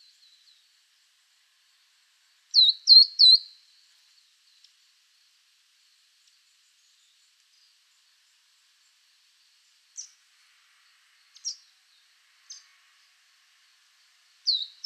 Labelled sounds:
Verdin (Auriparus flaviceps)
- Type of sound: song